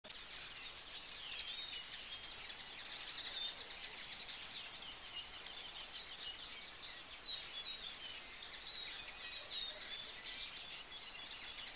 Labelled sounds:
Common Linnet (Linaria cannabina)
- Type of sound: call, flight call, song
- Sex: female, male
- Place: arroyo algarbe, hinojos, huelva, andalucía, Spain
- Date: 2016-01-26
- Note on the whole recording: Parte 6 de 6. Songscape de pardillo. Este audio está tomado a lo largo de la tarde cuando estos sociables pájaros van a las espesas orillas de un pequeño arroyo con algo de agua a beber, bañarse, socializar y descansar. Las orillas están jalonadas de algunos grupos de álamos y de espesas zarzas tupidas. En klos alrededores un olivar adehesado y un campo de trigo